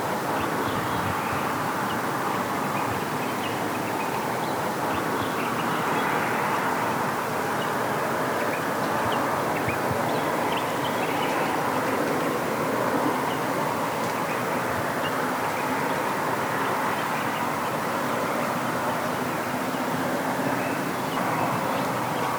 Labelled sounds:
Blakiston's Fish Owl (Bubo blakistoni)
- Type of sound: song